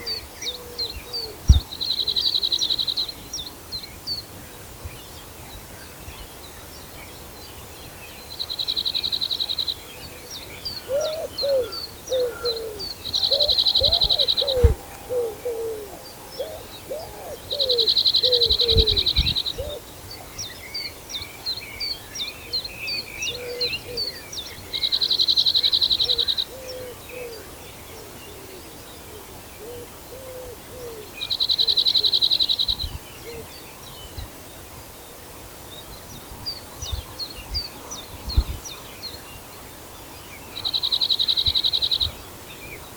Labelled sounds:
Cirl Bunting (Emberiza cirlus)
- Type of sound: song
- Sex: male
- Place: Lörrach, Freiburg, Baden-Wurttemberg, Germany
- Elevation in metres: 360
- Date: 2014-03-30 08:30